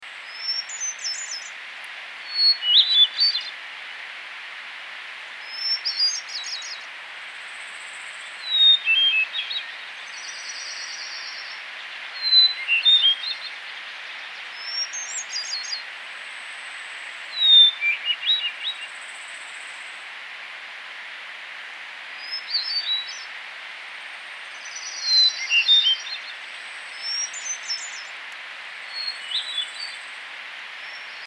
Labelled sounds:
Hermit Thrush (Catharus guttatus)
- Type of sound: song
- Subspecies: guttatus
- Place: Denali Viewpoint South (near Trapper Creek), Matanuska-Susitna, Alaska, United States
- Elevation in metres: 200
- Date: 2015-05-30 12:02